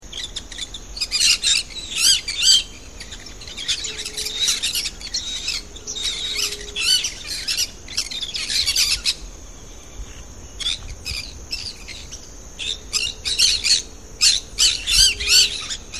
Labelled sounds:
Green-cheeked Parakeet (Pyrrhura molinae)
- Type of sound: chattering in top of tree, then flying off
- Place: Guus Knijnenburg's Farm, Santa Cruz, Bolivia
- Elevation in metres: 275
- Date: 1994-02-13 8:00
- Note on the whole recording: Party of about twelve